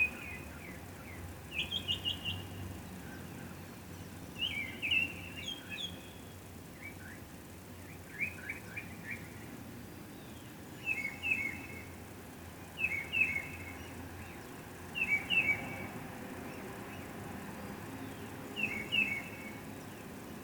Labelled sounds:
Tropical Mockingbird (Mimus gilvus)
- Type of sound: song